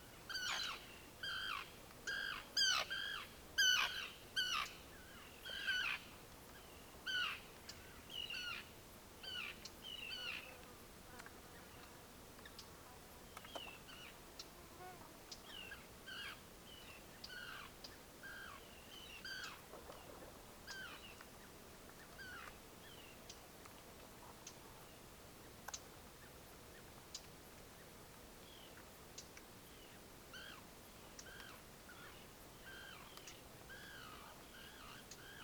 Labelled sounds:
Common Tern (Sterna hirundo)